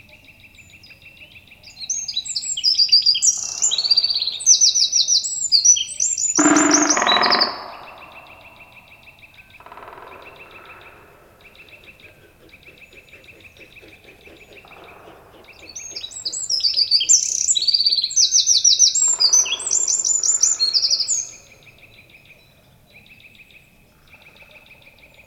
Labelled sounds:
Eurasian Wren (Troglodytes troglodytes)
- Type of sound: song